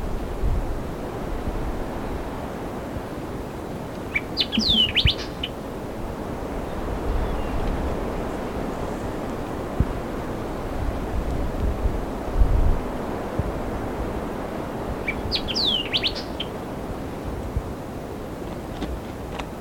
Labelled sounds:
White-eyed Vireo (Vireo griseus)
- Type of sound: song